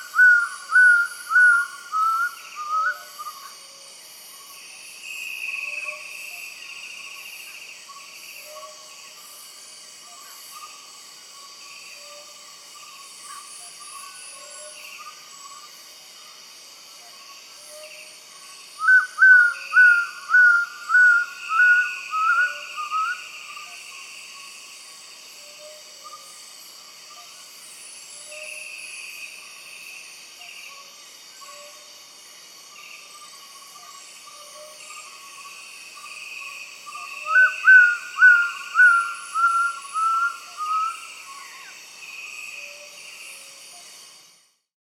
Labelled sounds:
Oriental Bay Owl (Phodilus badius)
- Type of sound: song